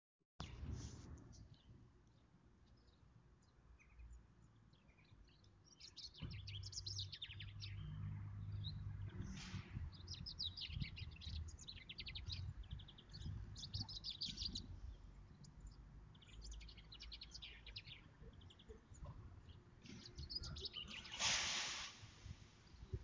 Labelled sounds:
Common Chaffinch (Fringilla coelebs)
- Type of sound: song
- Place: Landerneau, Finistère, Bretagne, France
- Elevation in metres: 10
- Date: 2018-02-07 09:30